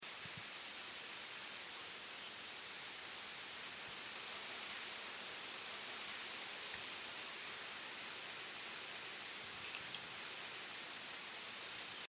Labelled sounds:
African Pygmy Kingfisher (Ispidina picta)
- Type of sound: call
- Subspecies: picta
- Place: Melka Ghuba, Oromia, Ethiopia
- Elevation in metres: 750
- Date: 2015-12-19